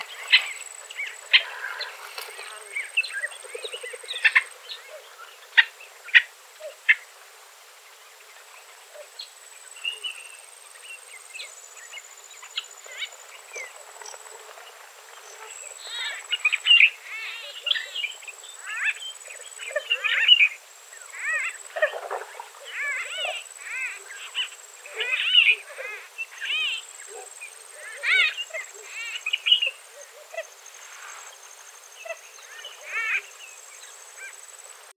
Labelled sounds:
White-fronted Bee-eater (Merops bullockoides)
- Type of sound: call
- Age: adult
- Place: City of Matlosana (near Klerksdorp), Southern DC, North West, South Africa
- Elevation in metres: 1400
- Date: 2021-05-21 15:30
- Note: Birds were foraging over water of dam from a dead tree. A few first made a guttural call, then changed to the normal liquid like call